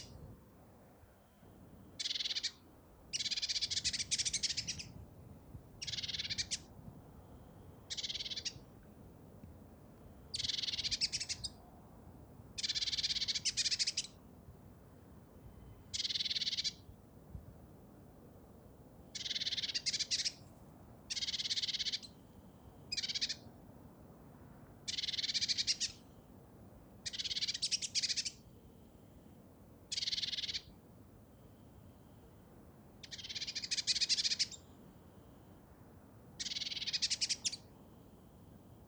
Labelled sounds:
Great Tit (Parus major)